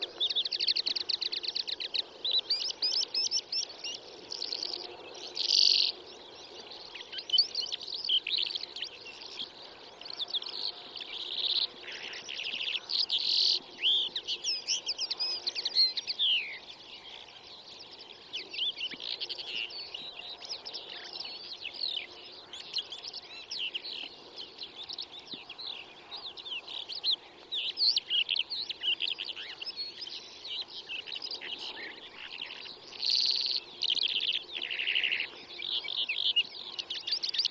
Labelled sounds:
Calandra Lark (Melanocorypha calandra)